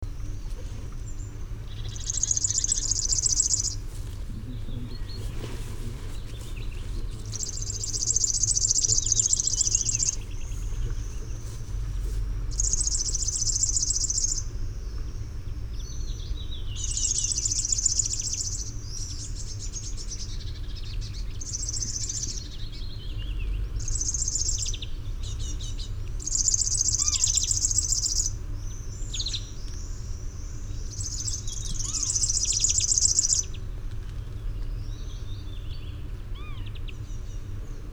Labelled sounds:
River Warbler (Locustella fluviatilis)
- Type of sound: song, parades
- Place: Virolahti, Kotka-Hamina, Kymenlaakso, Finland
- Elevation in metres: 10
- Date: 2004-07-01